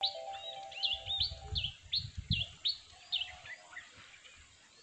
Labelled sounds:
Red-faced Cisticola (Cisticola erythrops)
- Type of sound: duet
- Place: Mandegee farm, oloitoktok, Kenya
- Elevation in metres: 1500
- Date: 2022-04-11 18:04